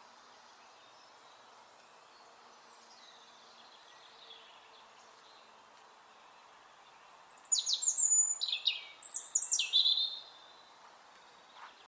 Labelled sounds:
European Robin (Erithacus rubecula)
- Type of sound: song